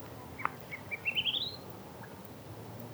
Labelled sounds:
Yellow-browed Tyrant (Satrapa icterophrys)
- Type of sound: song
- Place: Rio João Mendes, Niterói, Rio de Janeiro, Brazil
- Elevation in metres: 0
- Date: 2022-05-28 09:35